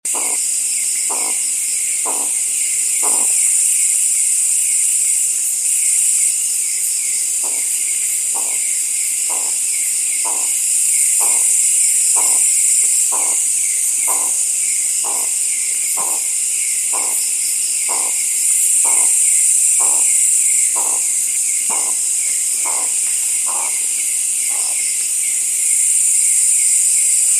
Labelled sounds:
Mentawai Scops Owl (Otus mentawi)
- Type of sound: song
- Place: NE Siberut;, Indonesia
- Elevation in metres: 5
- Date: 2009-01-19 20:00